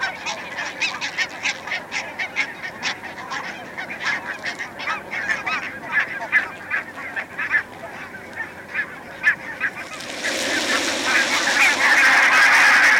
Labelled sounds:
Barnacle Goose (Branta leucopsis)